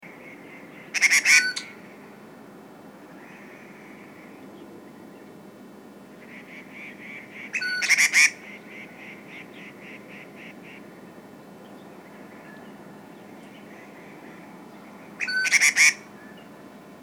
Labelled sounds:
Grey Treepie (Dendrocitta formosae)
- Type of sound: call
- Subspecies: formosae
- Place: Wugu District, New Taipei City, Taiwan
- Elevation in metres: 240
- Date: 2016-03-31 10:45